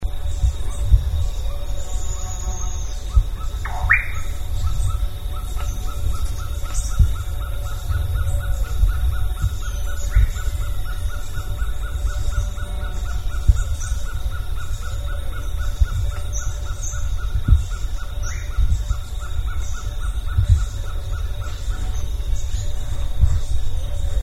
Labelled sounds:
Blackish Tapaculo (Scytalopus latrans)
- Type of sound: song
- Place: San Bernardo (Cundinamarca), Colombia
- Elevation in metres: 2500
- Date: 2008-08-03